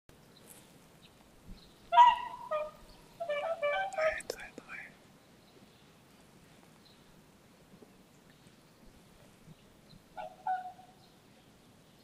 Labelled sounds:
Whooper Swan (Cygnus cygnus)
- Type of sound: flight call
- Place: Dahme-Heideseen (near Storkow (Mark)), Brandenburg, Germany
- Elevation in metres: 40
- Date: 2015-01-01 08:15